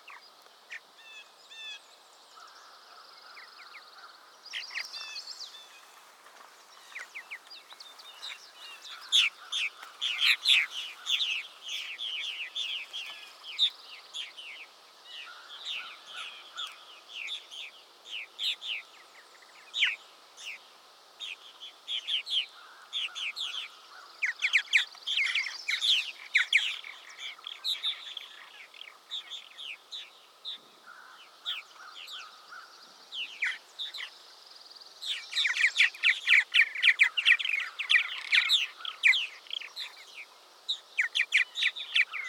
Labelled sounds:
Purple Martin (Progne subis)